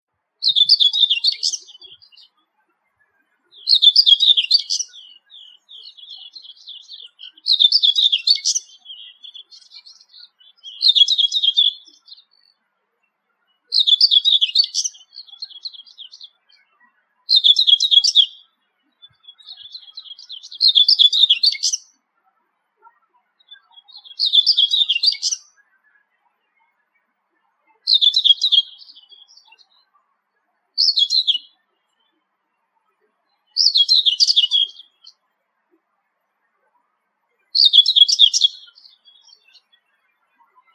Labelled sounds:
Common Whitethroat (Curruca communis)
- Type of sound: song
- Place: Basel, Basel-Stadt, Basel-Stadt, Switzerland
- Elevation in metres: 260
- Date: 2022-05-29 10:00